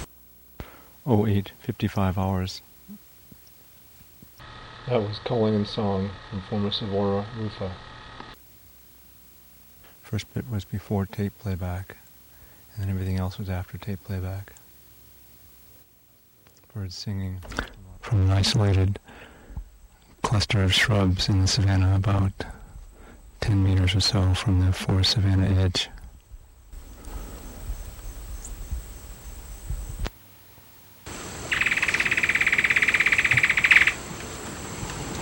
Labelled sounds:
Rusty-backed Antwren (Formicivora rufa)
- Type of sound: song